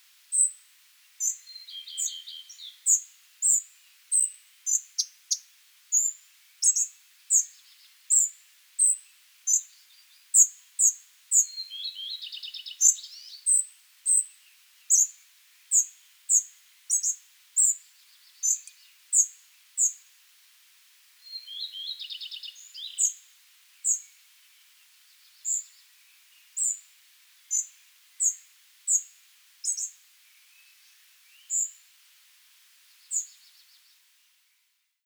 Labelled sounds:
Spotted Flycatcher (Muscicapa striata)
- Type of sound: song